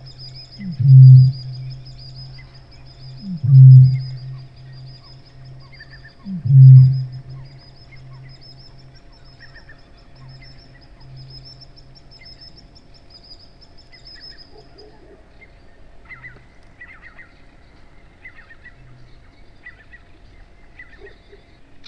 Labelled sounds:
Eurasian Bittern (Botaurus stellaris)
- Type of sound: song